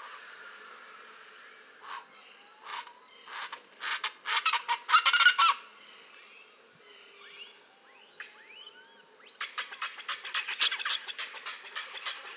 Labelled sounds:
Rufous-bellied Chachalaca (Ortalis wagleri)